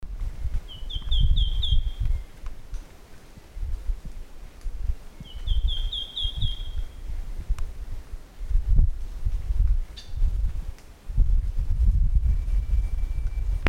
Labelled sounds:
Smoky Robin (Peneothello cryptoleuca)
- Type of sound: call, song
- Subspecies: cryptoleuca
- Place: nr German Camp, Syoubri, Arfak Mountains, Indonesia
- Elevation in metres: 2000
- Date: 2018-10-19 06:30